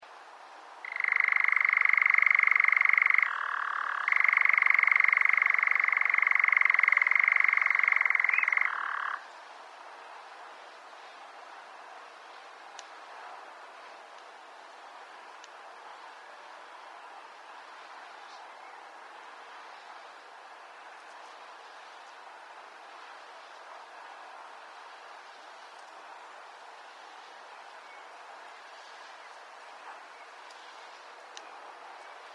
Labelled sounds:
European Nightjar (Caprimulgus europaeus)
- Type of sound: song
- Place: Les Garrigues (near Margalef), Catalonia, Spain
- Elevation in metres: 650
- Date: 2014-06-22 21:41
- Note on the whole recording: In a pinewood